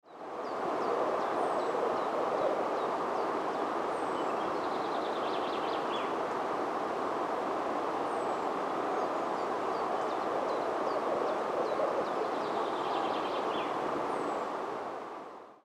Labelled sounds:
Black Grouse (Lyrurus tetrix)
- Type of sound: song
- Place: Tende, Alpes-Maritimes, Provence-Alpes-Côte d'Azur, France
- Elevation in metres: 2000
- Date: 2011-06-25 06:43
- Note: Not disturbed